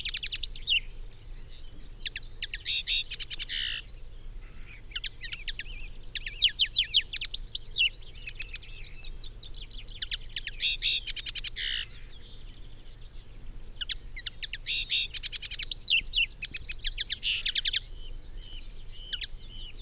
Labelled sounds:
Common Linnet (Linaria cannabina)
- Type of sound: call, song
- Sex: male
- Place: Ryedale District (near Helperthorpe), North Yorkshire, England, United Kingdom
- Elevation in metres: 80
- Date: 2012-06-23 05:30
- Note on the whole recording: Linnet song and calls ... not filtered ... parabolic